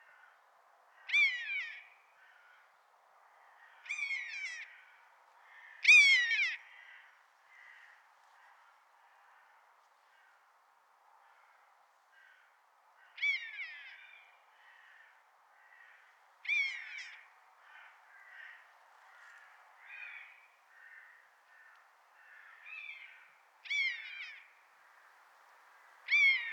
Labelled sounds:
Common Buzzard (Buteo buteo)
- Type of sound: flight call